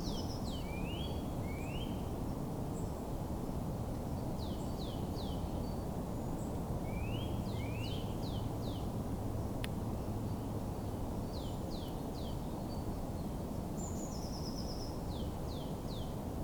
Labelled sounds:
Eurasian Blue Tit (Cyanistes caeruleus)
- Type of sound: song